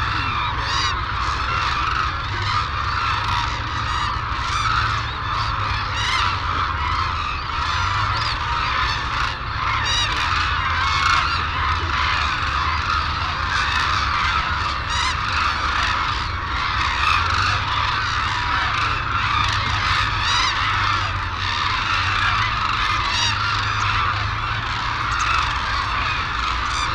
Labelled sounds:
Hooded Crane (Grus monacha)